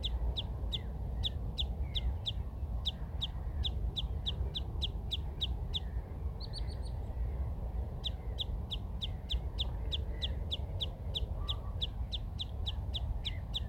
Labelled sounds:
Wood Sandpiper (Tringa glareola)
- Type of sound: alarm call